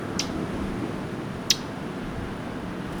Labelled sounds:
Seychelles Fody (Foudia sechellarum)
- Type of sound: call
- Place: Cousin Island Special Reserve, Seychelles
- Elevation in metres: 20
- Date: 2022-02-18 11:00